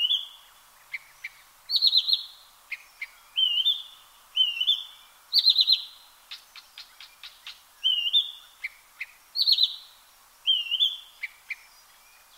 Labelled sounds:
Blyth's Reed Warbler (Acrocephalus dumetorum)